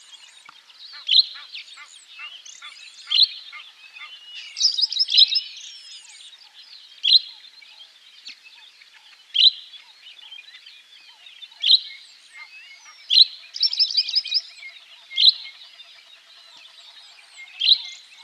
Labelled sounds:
Cape Sparrow (Passer melanurus)
- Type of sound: call